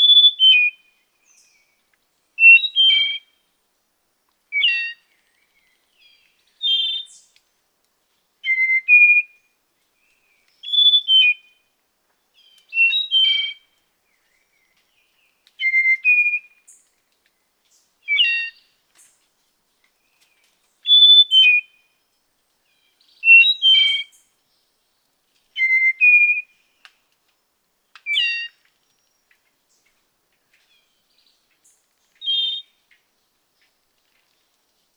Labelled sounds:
Speckled Nightingale-Thrush (Catharus maculatus)
- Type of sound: song